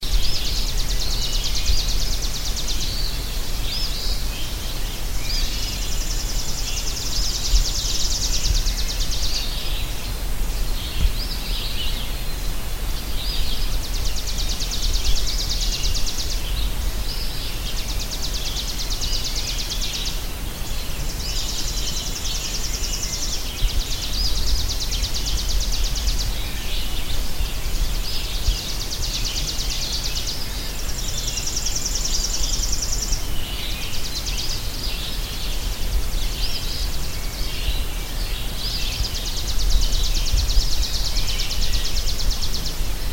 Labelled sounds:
Chipping Sparrow (Spizella passerina)
- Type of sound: song
- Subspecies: passerina
- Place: Curtis S. Read Scout Reservation, Brant Lake, New York, United States
- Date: 2015-05-17 05:30
- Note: Three singing males, two up close here and one in background